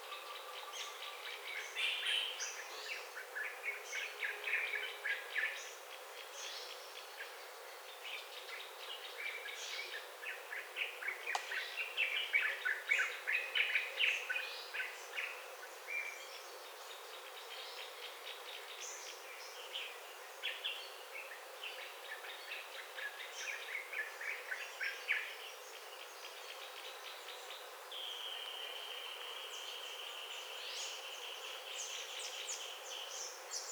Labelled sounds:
Yellow-whiskered Greenbul (Eurillas latirostris)
- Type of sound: song